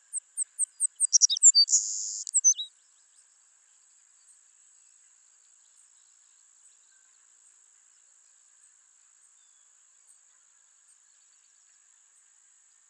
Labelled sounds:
Savannah Sparrow (Passerculus sandwichensis)
- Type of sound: song